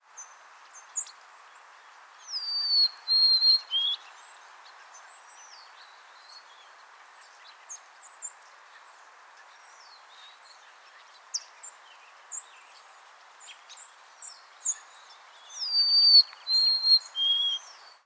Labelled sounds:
Golden-crowned Sparrow (Zonotrichia atricapilla)
- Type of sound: call, song
- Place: Chehalis, Lewis County, Washington, United States
- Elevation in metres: 60
- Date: 2018-10-21 11:30